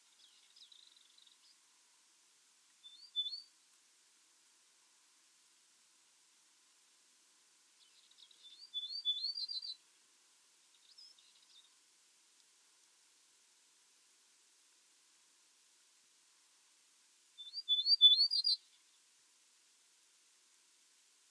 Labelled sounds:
Ortolan Bunting (Emberiza hortulana)
- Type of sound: song